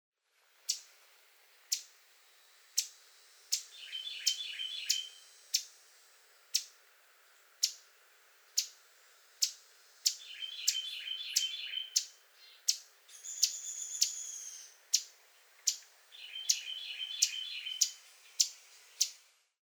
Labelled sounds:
Ovenbird (Seiurus aurocapilla)
- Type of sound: call
- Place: Oak Hammock Trail, Merritt Island NWR, Brevard County, Florida, United States
- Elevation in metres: 0
- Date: 2013-09-19 08:56